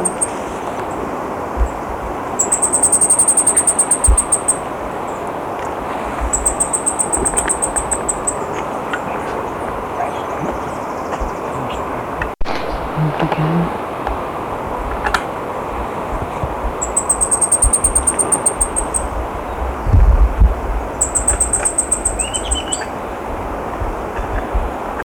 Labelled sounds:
Green-and-black Fruiteater (Pipreola riefferii)
- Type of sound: call